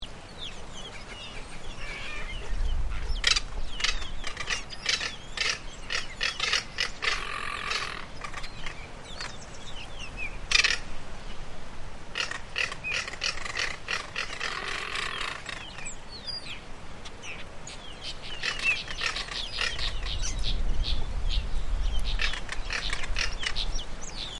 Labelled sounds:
Crested Caracara (Caracara plancus)
- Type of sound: call
- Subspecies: plancus
- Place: Pantanal Wildlife Center, MT, Brazil
- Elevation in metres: 110
- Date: 2011-08-31 09:26
- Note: Grunts and croaks from a pair of birds in the parking area for the lodge